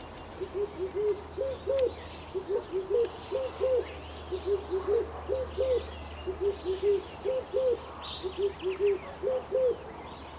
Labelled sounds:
Red-eyed Dove (Streptopelia semitorquata)
- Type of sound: call
- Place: Grahamstown, Western District, Eastern Cape, South Africa
- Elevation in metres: 550
- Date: 2014-06-14 10:30
- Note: Bird seen calling from a tree in a suburban garden